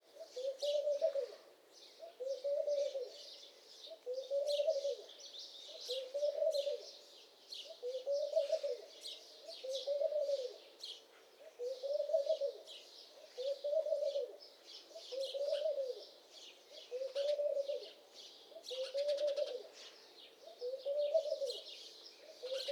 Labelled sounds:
Laughing Dove (Spilopelia senegalensis)
- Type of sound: song
- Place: Uçhisar, Nevşehir Merkez, Nevşehir, Turkey
- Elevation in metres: 1300
- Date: 2022-06-08 07:30